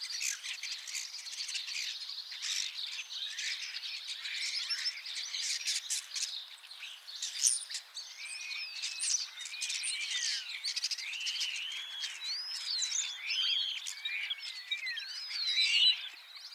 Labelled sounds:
Common Starling (Sturnus vulgaris)